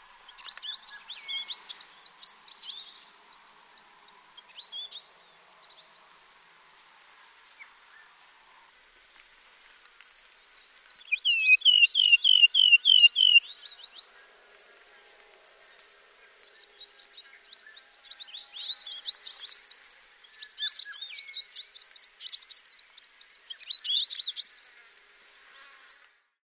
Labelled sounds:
Weebill (Smicrornis brevirostris)
- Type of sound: call